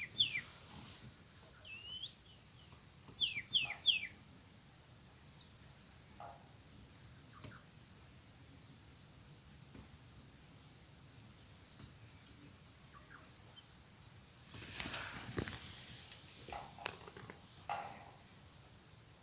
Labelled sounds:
Broad-billed Flycatcher (Myiagra ruficollis)
- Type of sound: song